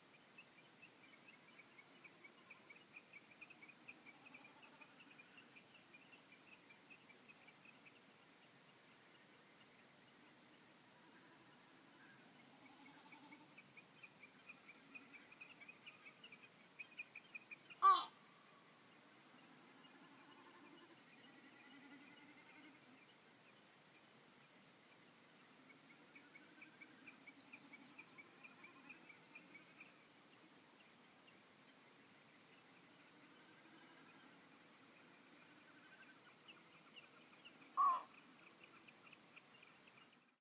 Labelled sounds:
Eurasian Bittern (Botaurus stellaris)
- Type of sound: flight call